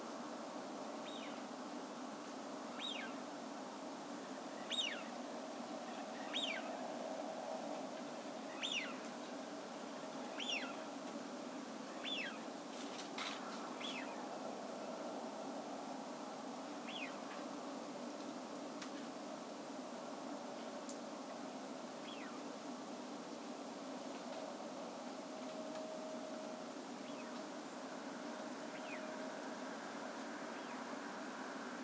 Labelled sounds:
Eurasian Wigeon (Mareca penelope)
- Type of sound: call, flight call, nocturnal flight call
- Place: Knott End-on-Sea, Fylde, Lancashire, England, United Kingdom
- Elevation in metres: 0
- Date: 2019-11-03 22:05